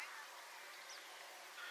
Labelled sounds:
Tawny Pipit (Anthus campestris)
- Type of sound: flight call
- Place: Rekken, Berkelland, Gelderland, Netherlands
- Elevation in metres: 10
- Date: 2020-09-06 09:30
- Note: In the field determined as Tawny pipit